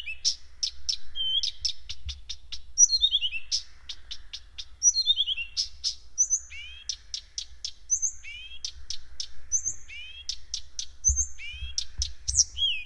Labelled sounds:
Blyth's Reed Warbler (Acrocephalus dumetorum)